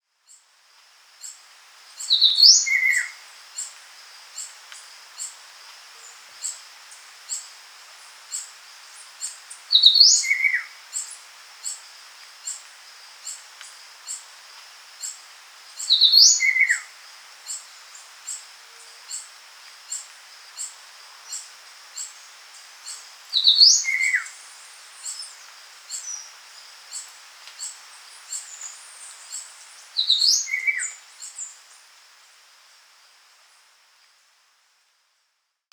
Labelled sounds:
White-breasted Wood Wren (Henicorhina leucosticta)
- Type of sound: song
- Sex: male
- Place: Hotel Tinamú Birding Nature Reserve, Colombia
- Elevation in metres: 1200
- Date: 2022-07-09 07:59